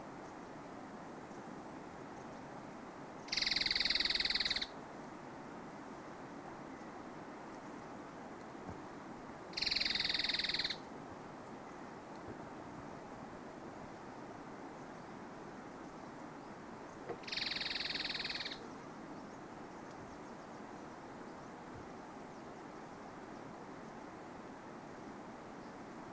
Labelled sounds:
Trilling Tapaculo (Scytalopus parvirostris)
- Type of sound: call
- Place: KM44, above Pillahuata, upper Pilcopata Road, dpto. Cusco, Peru
- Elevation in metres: 2750
- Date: 2011-08-13 7:47
- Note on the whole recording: Natural vocalisation. Distance to mic. 4m. Much shorter than true song; call or female song?